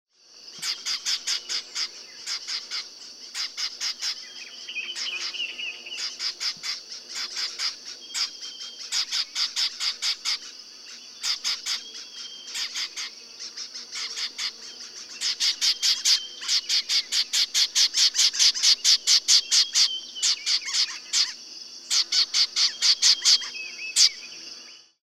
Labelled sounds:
Trilling Cisticola (Cisticola woosnami)
- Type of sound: call
- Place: Mutinondo Wilderness area, Northern Province, Zambia
- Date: 2017-12-13 09:00